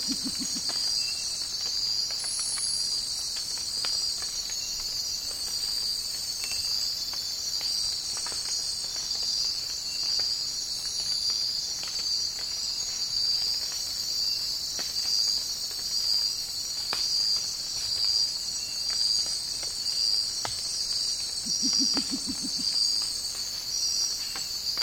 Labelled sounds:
Spectacled Owl (Pulsatrix perspicillata)